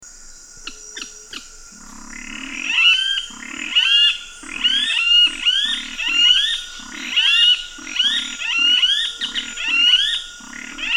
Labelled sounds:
Blackish Rail (Pardirallus nigricans)
- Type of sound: canto
- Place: Barragem de Pitombeira, Alagoa Grande-PB, Paraíba, Brazil
- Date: 2016-02-08 17:55